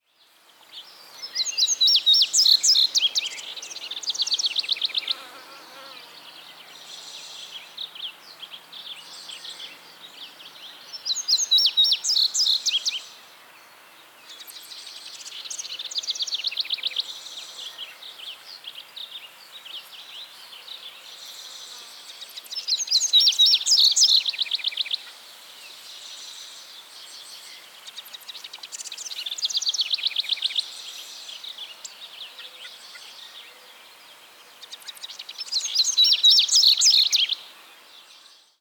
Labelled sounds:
Indigo Bunting (Passerina cyanea)
- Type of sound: song
- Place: Dordt College Prairie, Sioux, Iowa, United States
- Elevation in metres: 425
- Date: 2011-07-03 06:29
- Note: Singing from atop a residential evergreen tree on border of restored prairie area. Prominent House Wren song overlapping several phrases